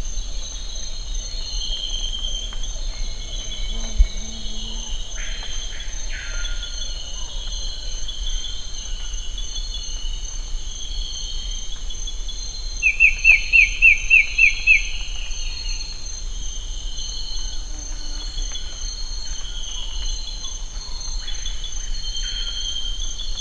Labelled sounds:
Black-headed Antbird (Percnostola rufifrons)
- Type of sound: song